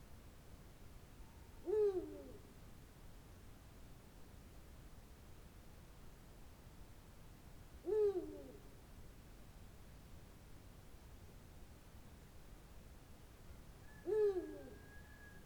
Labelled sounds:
Eurasian Eagle-Owl (Bubo bubo)
- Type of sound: song